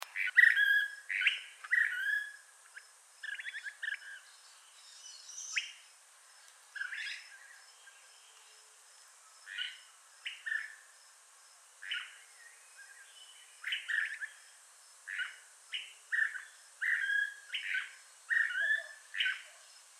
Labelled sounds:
Brown-crested Flycatcher (Myiarchus tyrannulus)
- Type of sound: call, duet
- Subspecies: magister
- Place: Cañón Cieneguilla, Alamos, Sonora, MX, Mexico
- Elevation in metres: 400
- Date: 2019-07-25 09:23
- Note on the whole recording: intervals shortened at4:09 by 17 seconds and at 5:07 by 13 seconds to remove partial annotations; at least three birds, apparently a family group, but primarily two birds; louder after 3:05; some duet elements